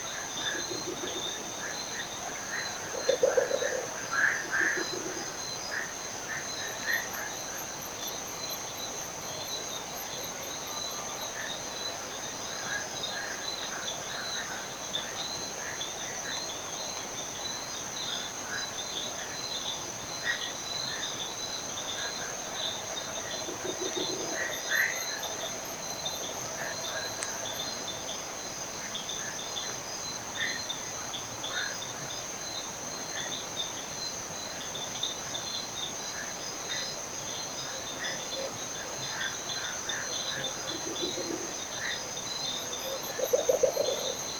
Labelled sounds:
Band-bellied Owl (Pulsatrix melanota)